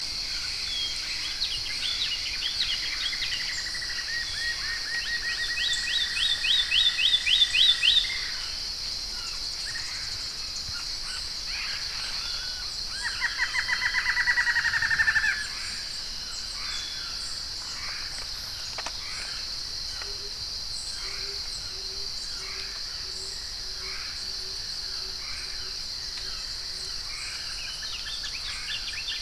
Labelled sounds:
Olivaceous Greenlet (Hylophilus olivaceus)
- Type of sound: song
- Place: Sumaco road, Napo, Ecuador
- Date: 2006-02-15 08:15
- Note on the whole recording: ID certainty 100%. (Archiv. tape 192 side A track 9 seq. B)